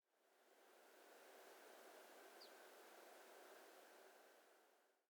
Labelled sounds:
Ortolan Bunting (Emberiza hortulana)
- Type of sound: nocturnal flight call
- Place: Tychy Hetmańska (near Tychy), Tychy, śląskie, Poland
- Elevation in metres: 260
- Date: 2022-08-26 02:52